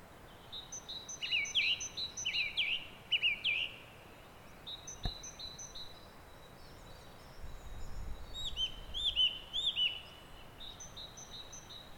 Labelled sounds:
Song Thrush (Turdus philomelos)
- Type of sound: song